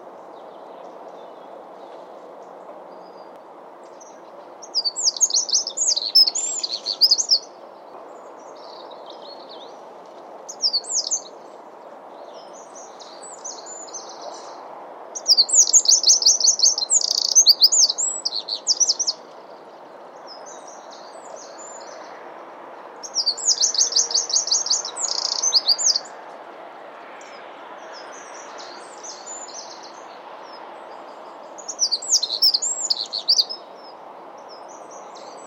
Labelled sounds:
Eurasian Wren (Troglodytes troglodytes)
- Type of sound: song